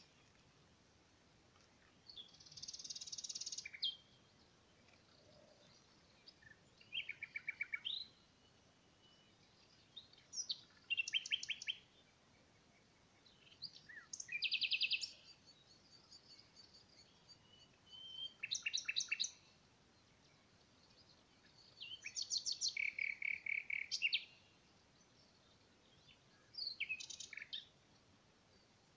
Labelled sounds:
Common Nightingale (Luscinia megarhynchos)
- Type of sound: song